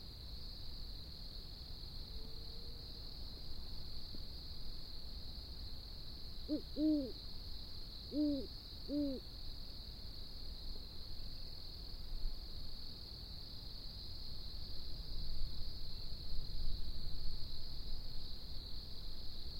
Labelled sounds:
Great Horned Owl (Bubo virginianus)
- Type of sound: song
- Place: Texas (near Fort Davis), Jeff Davis County, Texas, United States
- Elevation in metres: 2200
- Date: 2017-04-15 20:00
- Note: Recorded in the evening in the Davis Mountains in West Texas. April 2017. Is this some sort of owl hoot? Thanks, Tom